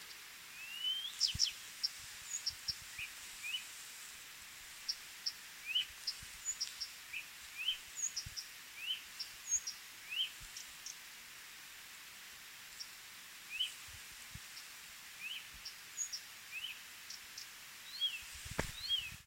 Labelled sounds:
Blyth's Reed Warbler (Acrocephalus dumetorum)
- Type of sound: song